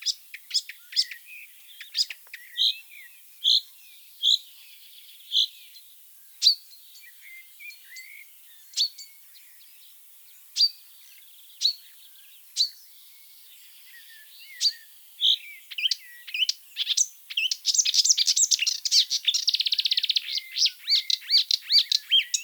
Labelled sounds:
Marsh Warbler (Acrocephalus palustris)
- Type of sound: song